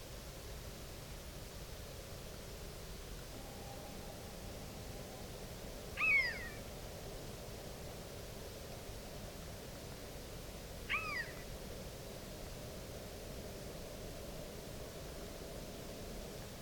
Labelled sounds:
Eurasian Jay (Garrulus glandarius)
- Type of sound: imitation